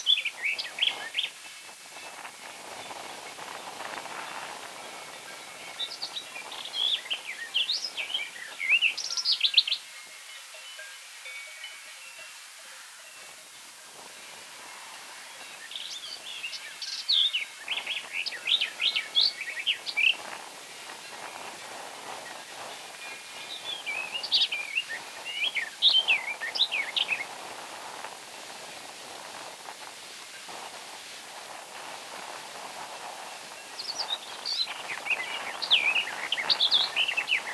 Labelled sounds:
Garden Warbler (Sylvia borin)
- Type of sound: song